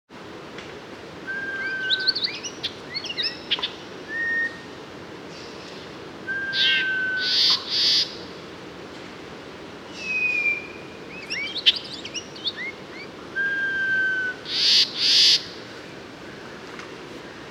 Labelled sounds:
Mangrove Robin (Peneothello pulverulenta)
- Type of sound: call, song
- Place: Mangrove Boardwalk, Cairns Qld, Australia
- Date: 2011-12-21 10:23